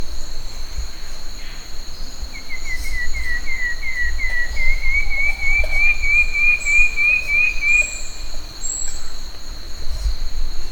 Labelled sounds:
Common Cicadabird (Edolisoma tenuirostre)
- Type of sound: call
- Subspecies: tagulanum
- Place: Sudest Island, Milne Bay Province, Papua New Guinea
- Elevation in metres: 100
- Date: 2016-12-13 08:30